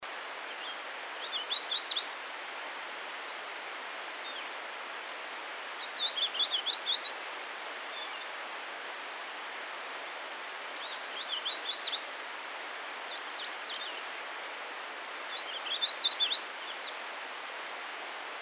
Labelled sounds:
Brown-capped Vireo (Vireo leucophrys)
- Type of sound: song
- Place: Huancabamba, Piura, Peru
- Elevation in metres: 2300
- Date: 2014-06-12 08:00
- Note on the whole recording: Natural vocalizations from a bird about 2-4m up in crowns of small melastomes in second growth border to small subtropical forest patch downslope from road